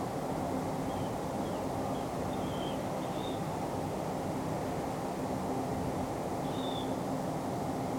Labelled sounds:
Dunlin (Calidris alpina)
- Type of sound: call, flight call, nocturnal flight call
- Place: Villeneuve-d'Ascq, Nord, Hauts-de-France, France
- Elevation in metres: 40
- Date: 2018-10-19 00:40